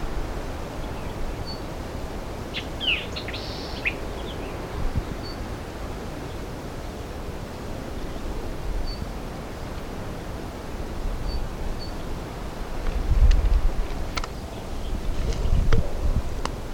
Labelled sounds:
White-eyed Vireo (Vireo griseus)
- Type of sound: song